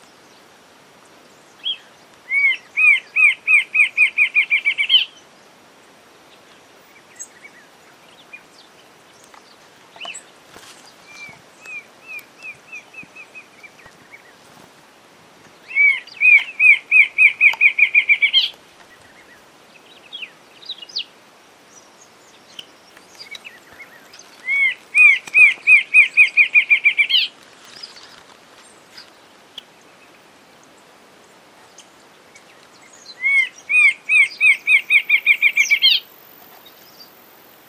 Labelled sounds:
Rufous-winged Antshrike (Thamnophilus torquatus)
- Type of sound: song
- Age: adult
- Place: Santa Rita do Novo Destino, Goiás, Chácara Jayrson, Brazil
- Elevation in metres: 500
- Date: 2021-09-08 9:18